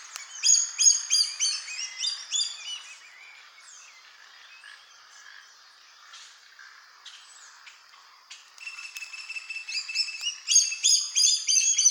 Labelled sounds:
Common Black Hawk (Buteogallus anthracinus)
- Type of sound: song